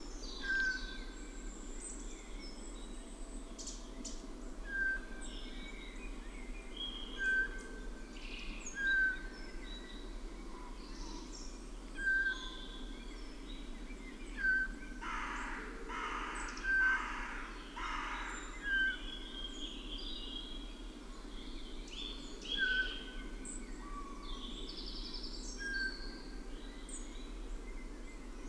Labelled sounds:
Eurasian Jay (Garrulus glandarius)
- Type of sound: call
- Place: Great Britain (near Bashall Eaves), Lancashire, England, United Kingdom
- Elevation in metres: 120
- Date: 2019-04-07 08:00
- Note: Cool morning (4C) Recorded from a woodland edge but in the direction of farmland